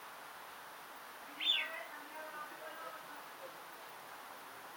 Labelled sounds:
Eurasian Wigeon (Mareca penelope)
- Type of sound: flight call, nocturnal flight call
- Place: Rochefort, Charente-Maritime, Nouvelle-Aquitaine, France
- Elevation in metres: 0
- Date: 2019-05-01 22:00
- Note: NFC, Nocturnal Migration, Night Flight Call